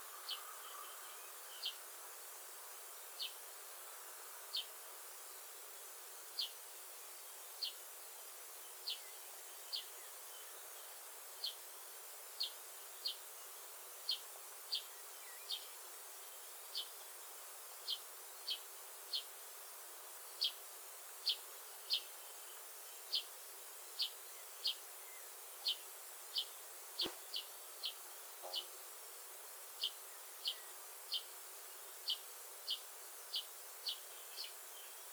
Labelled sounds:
Eurasian Tree Sparrow (Passer montanus)